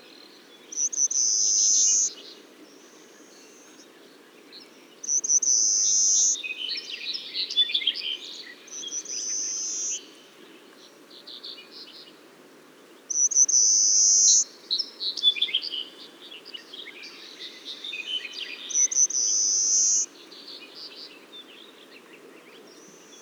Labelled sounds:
Pale Rockfinch (Carpospiza brachydactyla)
- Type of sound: song